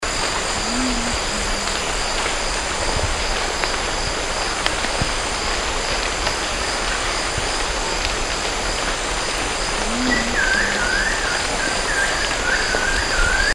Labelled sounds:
Pinon's Imperial Pigeon (Ducula pinon)
- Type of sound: song
- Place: Kiunga-Tabubil road, km 17, Western Province, Papua New Guinea
- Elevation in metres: 50
- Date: 2007-06-13 07:47